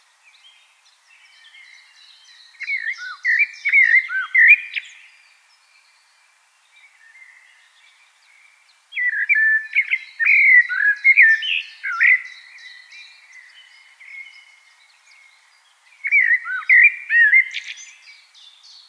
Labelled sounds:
Common Blackbird (Turdus merula)
- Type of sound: song